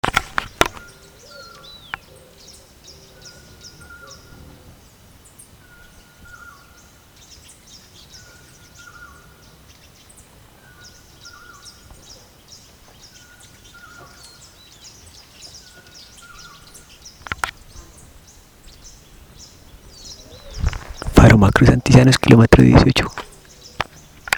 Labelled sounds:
Crested Quetzal (Pharomachrus antisianus)
- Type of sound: call
- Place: El 18, Valle del Caucae, Colombia
- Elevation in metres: 2000
- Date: 2014-02-22 14:00